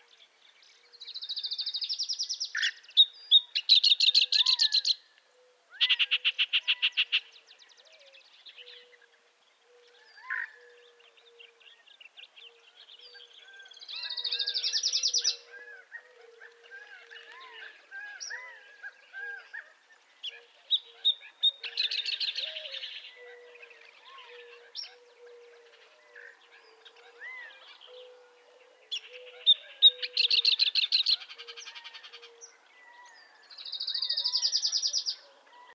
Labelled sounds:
Abert's Towhee (Melozone aberti)
- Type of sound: song